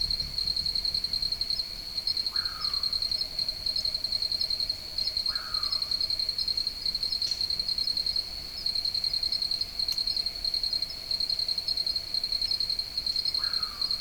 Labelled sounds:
Ocellated Poorwill (Nyctiphrynus ocellatus)
- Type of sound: song